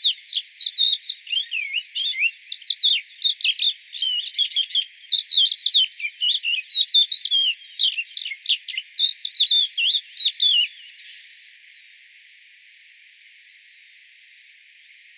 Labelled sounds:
Crested Lark (Galerida cristata)
- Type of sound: song